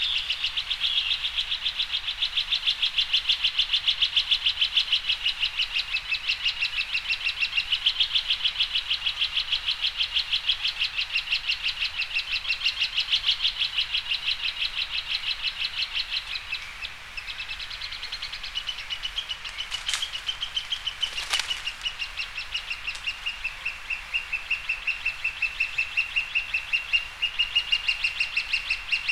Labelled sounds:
Planalto Woodcreeper (Dendrocolaptes platyrostris)
- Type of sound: song